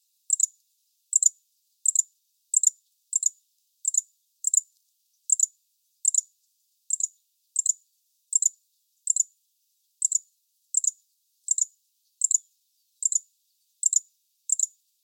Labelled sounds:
Santa Marta Wren (Troglodytes monticola)
- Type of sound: call